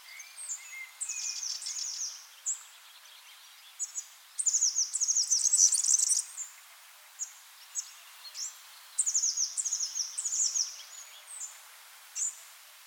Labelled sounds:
European Serin (Serinus serinus)
- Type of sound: song